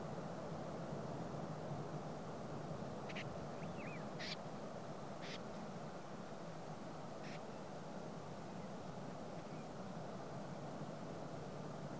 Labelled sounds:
Common Snipe (Gallinago gallinago)
- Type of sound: nocturnal flight call, disyllabic call
- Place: Barleycove, County Cork, Ireland
- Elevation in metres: 0
- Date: 2022-12-10 04:00